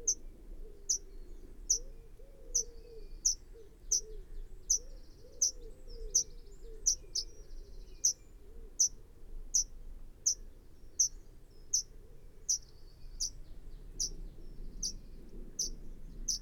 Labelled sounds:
Yellowhammer (Emberiza citrinella)
- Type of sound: call